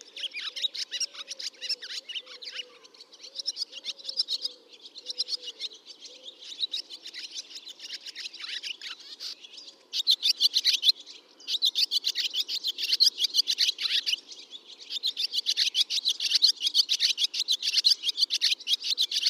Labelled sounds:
Barn Swallow (Hirundo rustica)
- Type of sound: song